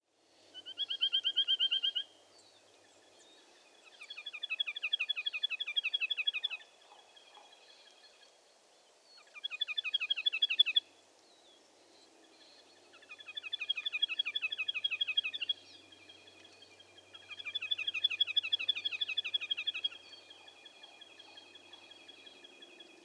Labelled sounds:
Krüper's Nuthatch (Sitta krueperi)
- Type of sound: call, song
- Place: Pozantı, Adana, Turkey
- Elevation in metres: 1700
- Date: 2020-12-19 08:55
- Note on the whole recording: High-pass filtered (1000Hz, 12dB). r-05 + pro-mini